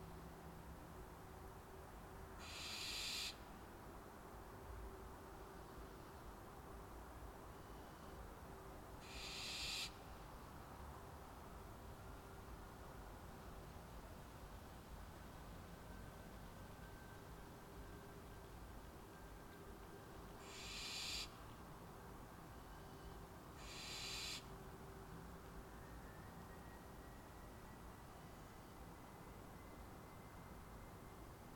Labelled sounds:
Western Barn Owl (Tyto alba)